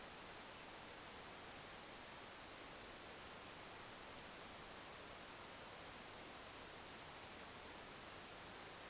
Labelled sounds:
European Robin (Erithacus rubecula)
- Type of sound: nocturnal flight call
- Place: Tjele, Viborg Municipality, Central Denmark Region, Denmark
- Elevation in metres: 10
- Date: 2021-09-22 02:00